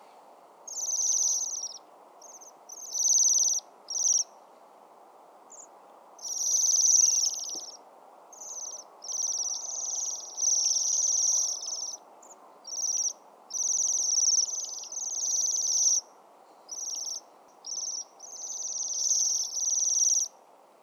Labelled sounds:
Bohemian Waxwing (Bombycilla garrulus)
- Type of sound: call
- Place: Baggböle, Umeå, Västerbottens län, Sweden
- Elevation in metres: 10
- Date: 2017-12-02 09:00